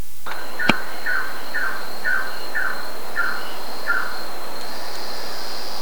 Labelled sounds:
Chestnut Wood Quail (Odontophorus hyperythrus)
- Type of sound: call
- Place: Parque Regional Barbas-Bremen, Filandia, Quindio. Sector Barbas, Colombia
- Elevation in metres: 1900
- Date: 2008-01-14 06:50
- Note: Ref: OHM021A 1800